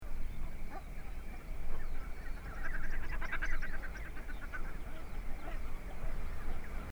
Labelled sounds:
Common Shelduck (Tadorna tadorna)
- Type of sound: call
- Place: Frampton Marsh, Lincolnshire, United Kingdom
- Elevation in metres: 10
- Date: 2020-02-25 09:30
- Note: Calls from birds on pools, accompanied by some display